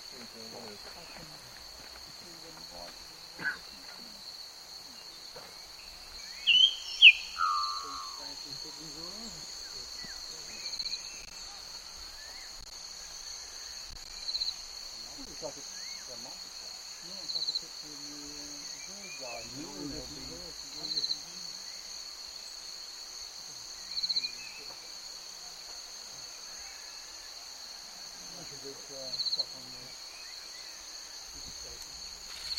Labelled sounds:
Piping Crow (Corvus typicus)